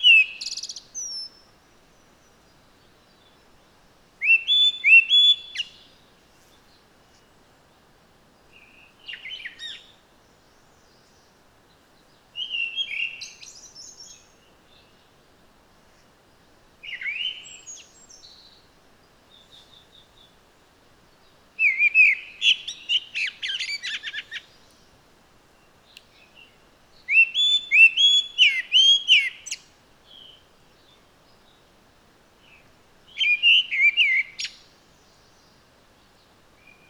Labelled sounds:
Grey-winged Blackbird (Turdus boulboul)
- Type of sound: song